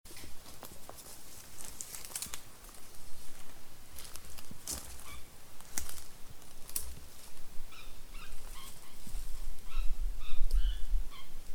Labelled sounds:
Fuertes's Parrot (Hapalopsittaca fuertesi)
- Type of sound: call, flight call
- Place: Reserva La Montaña, Alto Quindío, Salento, Quindío, Colombia
- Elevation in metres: 2800
- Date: 2014-07-02 06:30
- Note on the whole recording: We saw a flock the around 10 individuals foraging on tree the Meliaceae ( Oreopanax sp- Mano de Oso), during birding tour at Central Andes with Bogota Birding